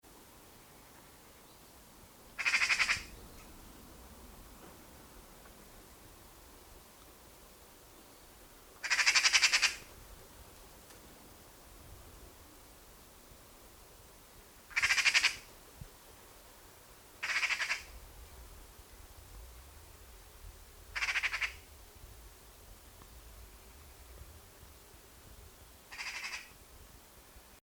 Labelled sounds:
Eurasian Magpie (Pica pica)
- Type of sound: call
- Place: Asikkala, Selkäsaari, Finland
- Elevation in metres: 100
- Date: 2011-07-27
- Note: No playback, on a small island